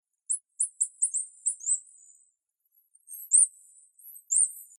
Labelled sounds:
Orange-fronted Plushcrown (Metopothrix aurantiaca)
- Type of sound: call
- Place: Finca San Jorge, Morelia/Caquetá, Colombia
- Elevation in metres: 240
- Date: 2020-04-17 19:30